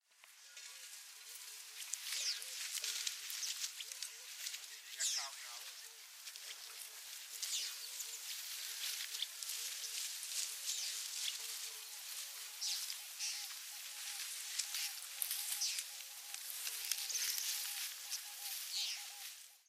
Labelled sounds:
Yellow-billed Oxpecker (Buphagus africanus)
- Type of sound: call
- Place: Marakissa, Kombo Central, West Coast Region, Gambia
- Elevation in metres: 20
- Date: 2017-02-13 10:36
- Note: Unfortunately lots of interference from the grazing cows and I believe firefinches and wood doves